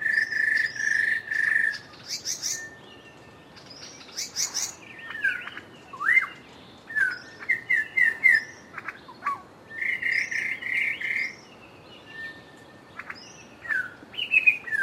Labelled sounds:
Chorister Robin-Chat (Cossypha dichroa)
- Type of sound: song